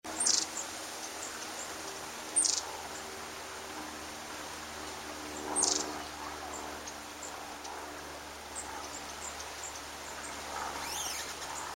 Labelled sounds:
Long-tailed Tit (Aegithalos caudatus)
- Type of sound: call
- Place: Biganos, Gironde, Aquitaine, France
- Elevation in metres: 0